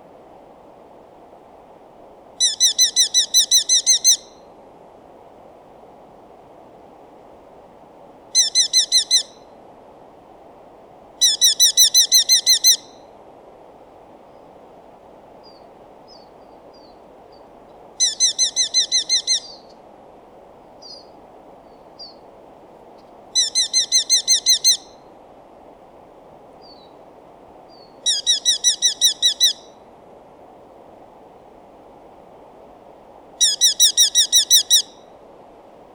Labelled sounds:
Eurasian Hobby (Falco subbuteo)
- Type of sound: call